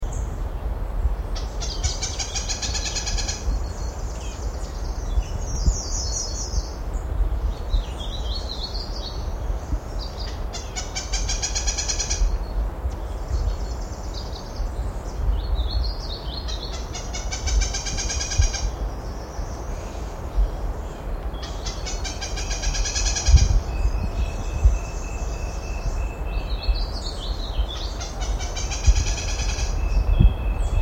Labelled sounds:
Lineated Foliage-gleaner (Syndactyla subalaris)
- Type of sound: alarm call, call
- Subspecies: subalaris
- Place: Mindo area, Ecuador
- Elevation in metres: 1800
- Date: 1999-10-03 09:30